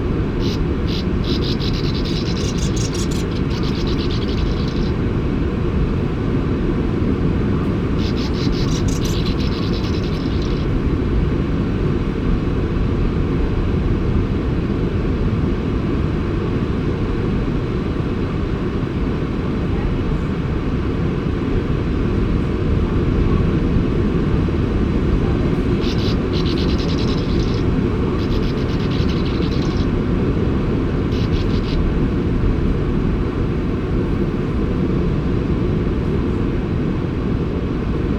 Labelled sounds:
Sand Martin (Riparia riparia)